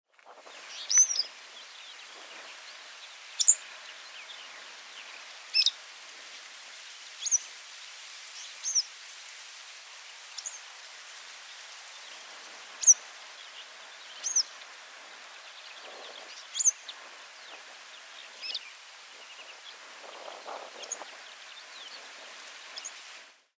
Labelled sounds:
Western Yellow Wagtail (Motacilla flava)
- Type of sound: flight call
- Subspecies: beema
- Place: Korgalzhyn region, Akmola, Kazakhstan
- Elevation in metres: 330
- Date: 2013-06-10 12:00